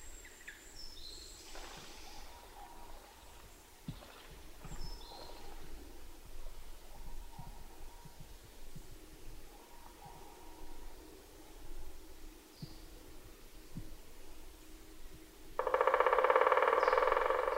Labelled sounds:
Grey-headed Woodpecker (Picus canus)
- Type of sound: drumming